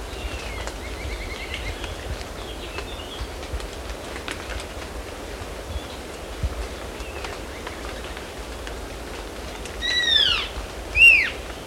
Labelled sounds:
Olive-backed Woodcreeper (Xiphorhynchus triangularis)
- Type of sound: call